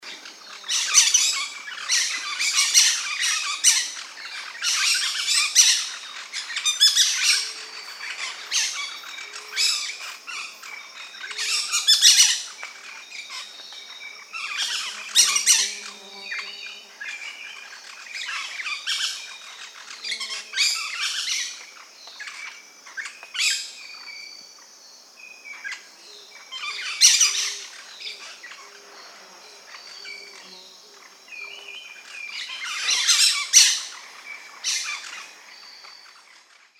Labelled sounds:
White-eared Parakeet (Pyrrhura leucotis)
- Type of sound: call
- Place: Reserva Natural da Vale - Linhares, Espirito Santo, Brazil
- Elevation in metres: 40
- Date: 2001-01-26 06:40
- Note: Lowland forest